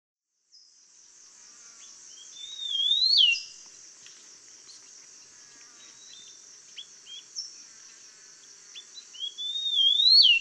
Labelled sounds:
Sunda Bush Warbler (Horornis vulcanius)
- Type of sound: song
- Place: Area around Rafflesia Centre, Crocker Range, Sabah, Borneo, Malaysia
- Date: 2017-02-02 13:00